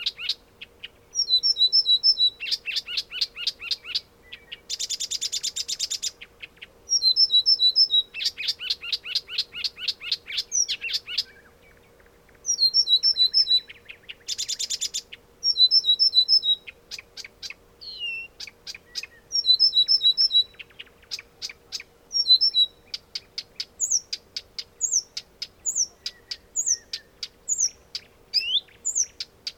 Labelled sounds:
Blyth's Reed Warbler (Acrocephalus dumetorum)
- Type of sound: song